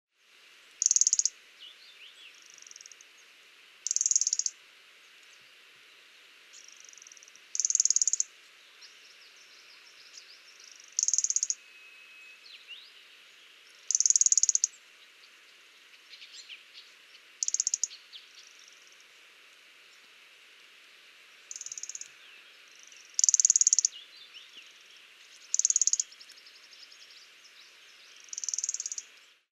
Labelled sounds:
Blue-fronted Redstart (Phoenicurus frontalis)
- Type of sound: call
- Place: Eagle Nest, Lama camp area, Arrunachal Pradesh, India
- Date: 2018-03-30 10:00